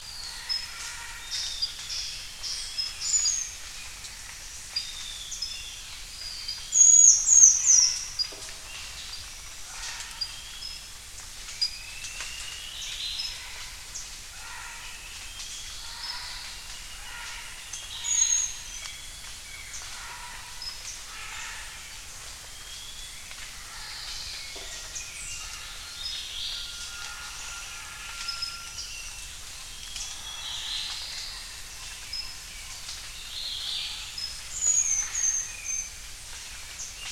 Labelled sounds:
White-eyed Stipplethroat (Epinecrophylla leucophthalma)
- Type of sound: song
- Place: Rio Cristalino Jungle Lodge, Mato Grosso, Brazil
- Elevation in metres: 200
- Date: 2005-07-26 08:30
- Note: ID certainty 60%. (Archiv. tape 375 side B track 25 seq. C)